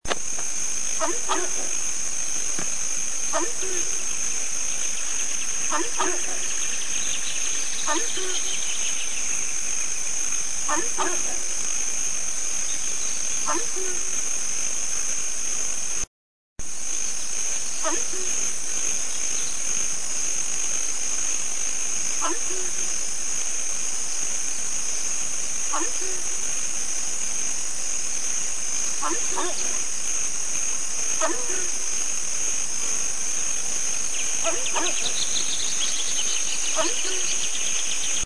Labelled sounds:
Horned Screamer (Anhima cornuta)
- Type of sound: call, song
- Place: Boa Esperança dam, Guadalupe, Piauí State, Brazil
- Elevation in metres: 40
- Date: 2005-03-02 05:00
- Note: open area, in the lake of the dam. Three individuals